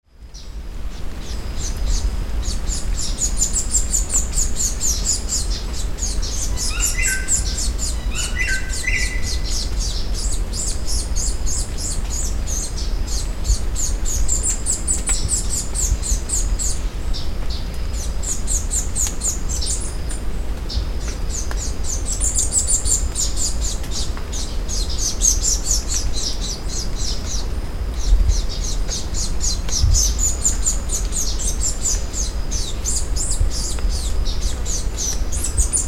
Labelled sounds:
Orange-crowned Fairywren (Clytomyias insignis)
- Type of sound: call
- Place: Hides Range, Hela Province, Papua New Guinea
- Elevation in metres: 2160
- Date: 2005-04-26
- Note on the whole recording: Pair of birds near nest with two eggs. Karst